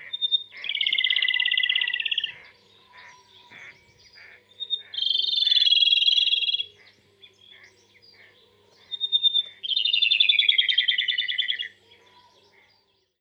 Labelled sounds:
Rufous-tailed Robin (Larvivora sibilans)
- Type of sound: song